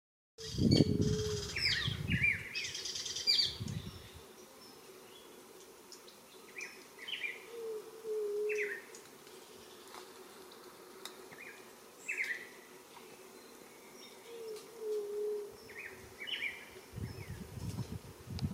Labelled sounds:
Yellow Grosbeak (Pheucticus chrysopeplus)
- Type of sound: song
- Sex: male
- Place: Cabo Corrientes, Jalisco, Mexico
- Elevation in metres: 600
- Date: 2021-04-26 09:30